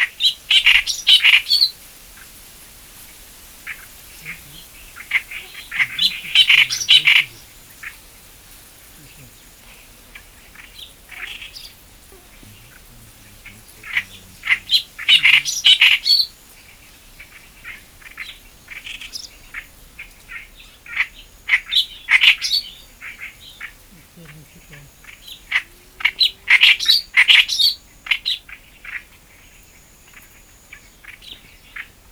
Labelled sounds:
Clamorous Reed Warbler (Acrocephalus stentoreus)
- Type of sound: song